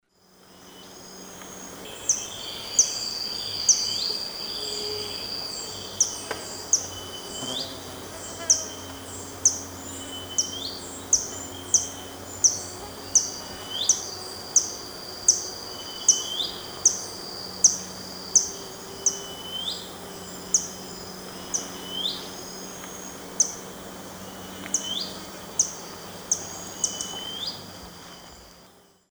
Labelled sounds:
Crowned Woodnymph (Thalurania colombica)
- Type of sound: calls
- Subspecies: hypochlora
- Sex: female
- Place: El Oro: upper Buenaventura reserve, Ecuador
- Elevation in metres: 900
- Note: Moore et al. 2013: Bird Sounds of Ecuador DVD. Perched